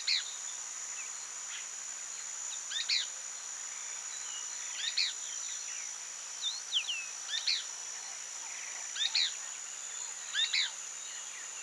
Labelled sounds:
Pale-breasted Spinetail (Synallaxis albescens)
- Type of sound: song